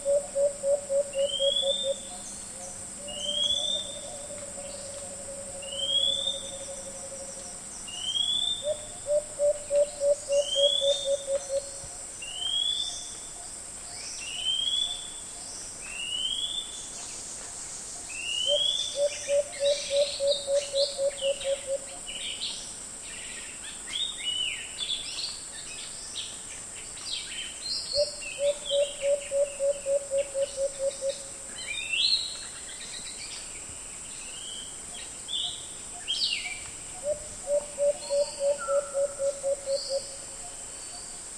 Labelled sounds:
White-eared Brown Dove (Phapitreron leucotis)
- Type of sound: song